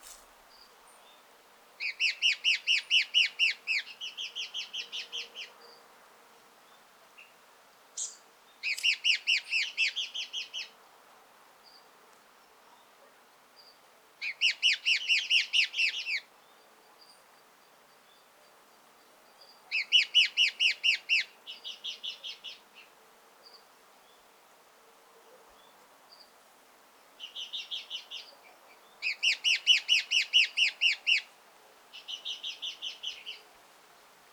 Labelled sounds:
Fuscous Flycatcher (Cnemotriccus fuscatus)
- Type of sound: song
- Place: Marília, Marília, São Paulo, Brazil
- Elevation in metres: 480
- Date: 2018-09-03 17:30